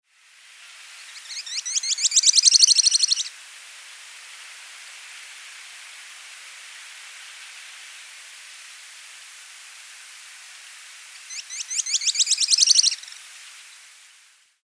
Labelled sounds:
Sharp-billed Canastero (Asthenes pyrrholeuca)
- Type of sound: song
- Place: Farellones, Region Metropolitana, Chile
- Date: 2004-11-08